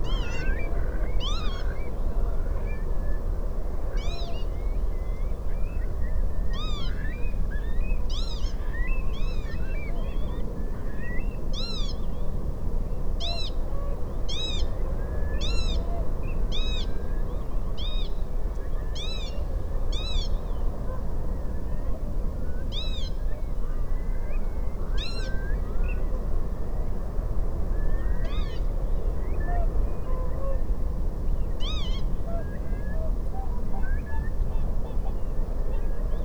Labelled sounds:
Northern Lapwing (Vanellus vanellus)
- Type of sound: alarm call